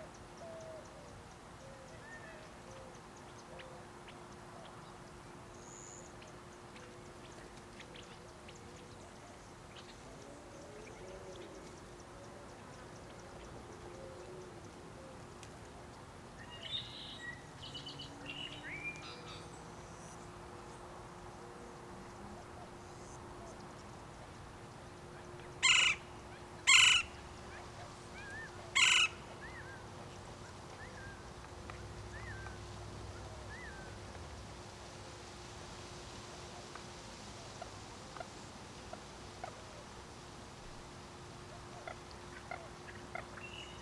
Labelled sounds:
Gila Woodpecker (Melanerpes uropygialis)